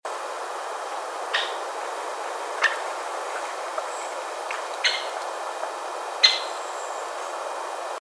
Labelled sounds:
Darjeeling Woodpecker (Dendrocopos darjellensis)
- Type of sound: call
- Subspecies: darjellensis
- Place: Mishmi Hills nr Muyudia Pass, Arunachal Pradesh, India
- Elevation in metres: 2600
- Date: 2013-04-08 15:54